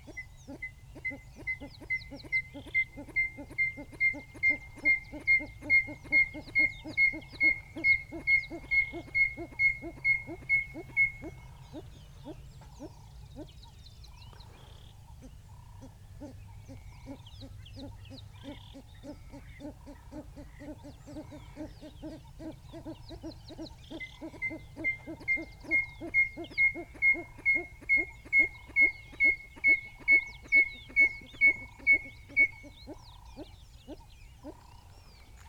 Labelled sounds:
Red-crested Korhaan (Lophotis ruficrista)
- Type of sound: call
- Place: Maruleng (near Mica), Mopani, Limpopo, South Africa
- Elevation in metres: 420
- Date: 2021-11-16 06:00